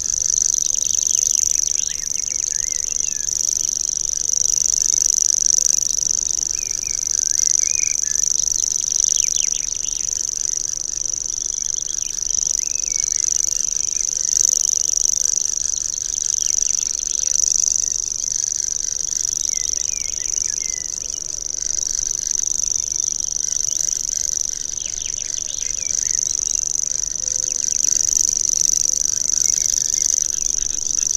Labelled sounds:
Common Grasshopper Warbler (Locustella naevia)
- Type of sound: song